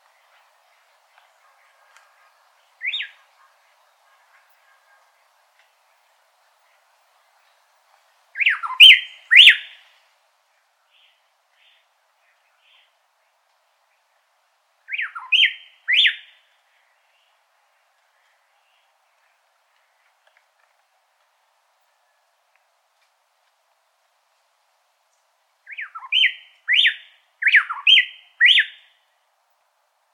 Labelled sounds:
Plain-tailed Wren (Pheugopedius euophrys)
- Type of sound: call, song
- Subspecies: longipes
- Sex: female
- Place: Baeza, Quijos, Napo, Ecuador
- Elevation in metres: 2100
- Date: 2016-02-01 11:00